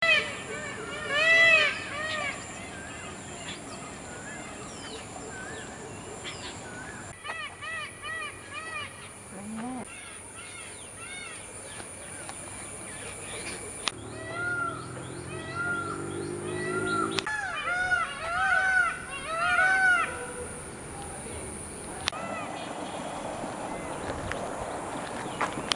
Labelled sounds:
Indian Peafowl (Pavo cristatus)
- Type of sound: call
- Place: Manipal, Udupi, Karnataka, India
- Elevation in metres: 100
- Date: 2018-07-21 08:00